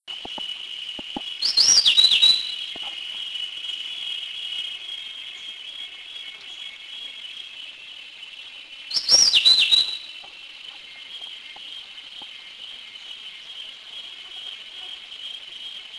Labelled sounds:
White-breasted Wood Wren (Henicorhina leucosticta)
- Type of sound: song
- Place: Caura - Las Trincheras, Venezuela
- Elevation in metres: 60
- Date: 1998-05-10 00:00